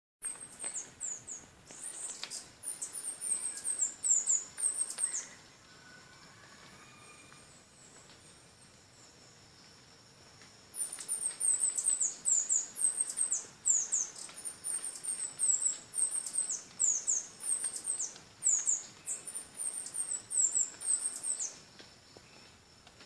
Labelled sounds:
Band-tailed Barbthroat (Threnetes ruckeri)
- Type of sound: call
- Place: Pipeline Road, Panama
- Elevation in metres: 70
- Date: 2014-12-21 07:00
- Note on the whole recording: Bird perched low, calling incessantly. Others birds seen flying around, but not staying long